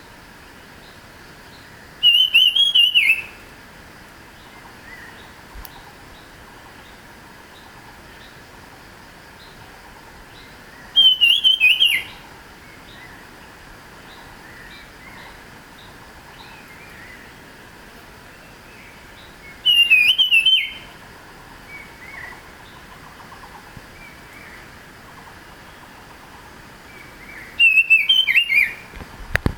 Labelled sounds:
Dusky Fulvetta (Schoeniparus brunneus)
- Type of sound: song